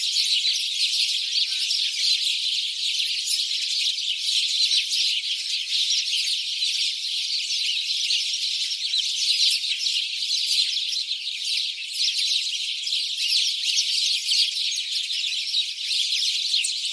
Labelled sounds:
House Sparrow (Passer domesticus)
- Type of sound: song